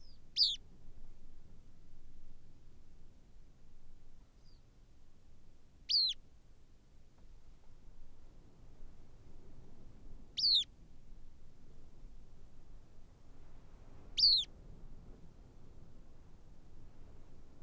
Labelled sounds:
Puna Miner (Geositta punensis)